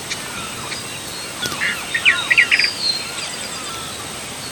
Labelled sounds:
Many-colored Rush Tyrant (Tachuris rubrigastra)
- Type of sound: song
- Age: adult
- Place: Mostardas, Mostardas, Rio Grande do Sul, Brazil
- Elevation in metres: 10
- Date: 2021-11-08 9:00